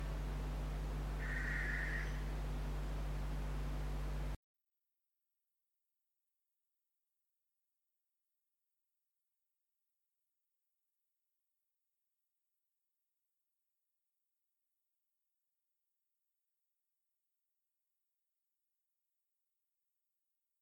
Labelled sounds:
Western Barn Owl (Tyto alba)
- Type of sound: call
- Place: Great Britain (near Soham), Cambridgeshire, England, United Kingdom
- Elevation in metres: 10
- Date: 2020-09-13 21:46